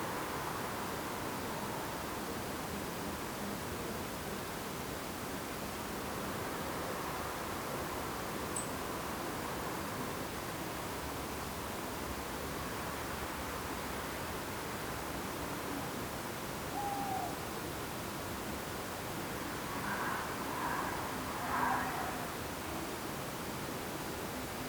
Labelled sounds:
Tawny Owl (Strix aluco)
- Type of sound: song